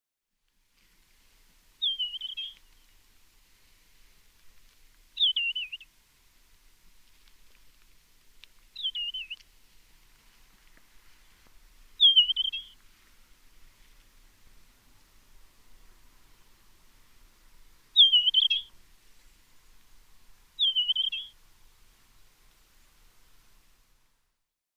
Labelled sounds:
Desert Wheatear (Oenanthe deserti)
- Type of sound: song
- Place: Sogety Valley, Kazakhstan
- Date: 2023-05-19 11:00
- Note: Song in display flight